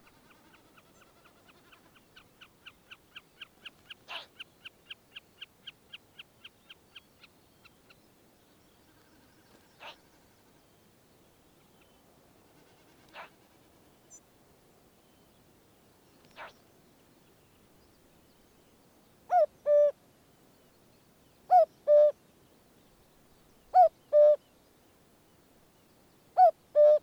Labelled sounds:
Common Snipe (Gallinago gallinago)
- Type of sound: drumming